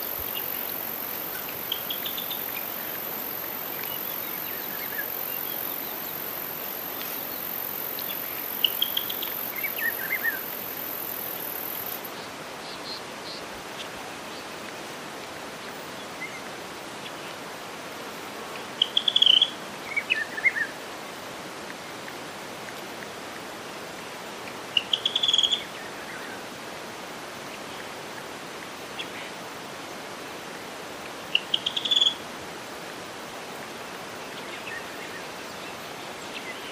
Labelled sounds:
Pearly-vented Tody-Tyrant (Hemitriccus margaritaceiventer)
- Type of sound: song